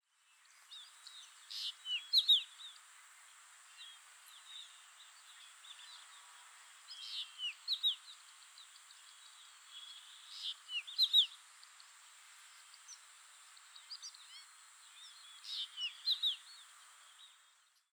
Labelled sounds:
Black Drongo (Dicrurus macrocercus)
- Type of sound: song, subsong
- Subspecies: macrocercus
- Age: adult
- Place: Pallikanarai Wetlands, Chennai, Tamil Nadu, India
- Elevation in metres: 0
- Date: 2022-12-19 08:00